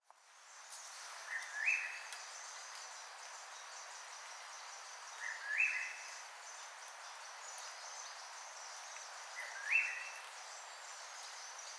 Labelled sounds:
Silver-eared Laughingthrush (Trochalopteron melanostigma)
- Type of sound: subsong
- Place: Doi Inthanon National Park, Summit, Thailand
- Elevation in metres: 2500
- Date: 2021-12-28 07:00